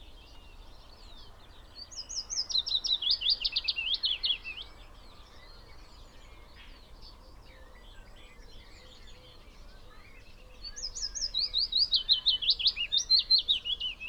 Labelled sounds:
Willow Warbler (Phylloscopus trochilus)
- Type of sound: song